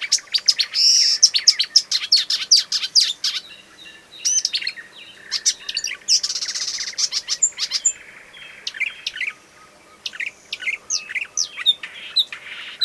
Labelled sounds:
Marsh Warbler (Acrocephalus palustris)
- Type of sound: song